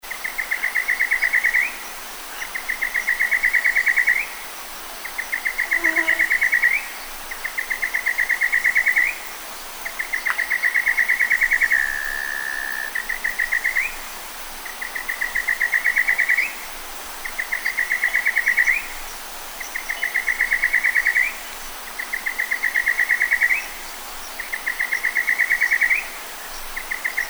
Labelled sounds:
Least Nighthawk (Chordeiles pusillus)
- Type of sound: canto de voo
- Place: Área 6 - Consultoria Terracal, Guadalupe-PI, Piauí, Brazil
- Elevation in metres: 155
- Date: 2015-03-17 18:10